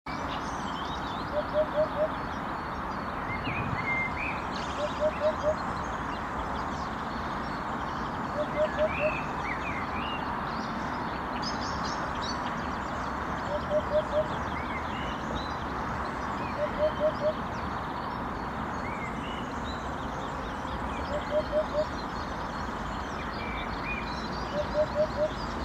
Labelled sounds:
Eurasian Hoopoe (Upupa epops)
- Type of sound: song
- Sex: male
- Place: parque del alamillo, sevilla, andalucía, Spain
- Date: 2015-04-29
- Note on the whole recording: Dos cortes de sesiones de canto de un macho tomados a lo largo de la mañana. El hábitat es un gran parque periurbano conectado con el río Guadalquivir. La práctica totalidad de su vegetación es autóptona y dispone además de dos buenas lagunas